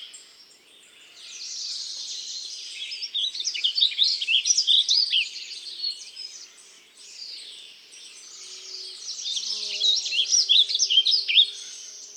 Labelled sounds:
Warbling Vireo (Vireo gilvus)
- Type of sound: song